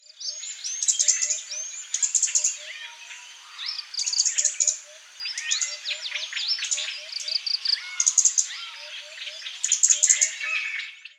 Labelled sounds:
Scarlet-backed Flowerpecker (Dicaeum cruentatum)
- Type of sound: call
- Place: Tambon Huai Mae Priang, Amphoe Kaeng Krachan, Chang Wat Phetchaburi, Thailand
- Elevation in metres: 220
- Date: 2016-04-13 08:30